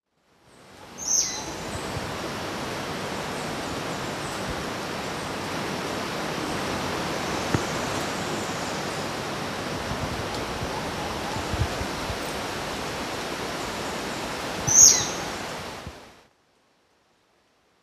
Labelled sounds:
White-ruffed Manakin (Corapipo altera)
- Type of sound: alarm call, song
- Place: Reserva El Copal, Cartago, Costa Rica
- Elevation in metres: 1000
- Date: 2019-08-28 07:30